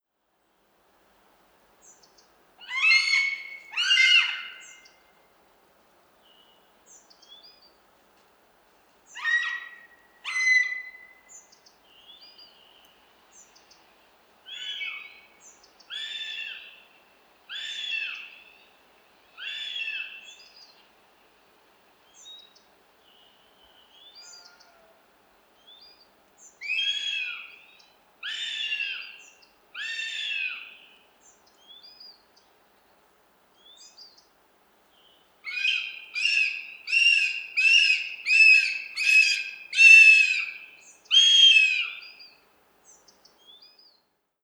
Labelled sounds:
Northern Goshawk (Accipiter gentilis)
- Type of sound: begging call
- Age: juvenile
- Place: Brånsjön, Vännäs, Västerbotten County, Sweden
- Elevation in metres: 70
- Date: 2019-07-03 20:00